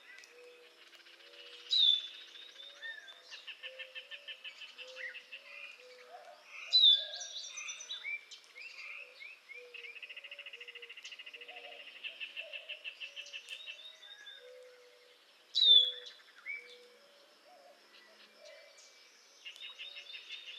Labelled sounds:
Red-winged Blackbird (Agelaius phoeniceus)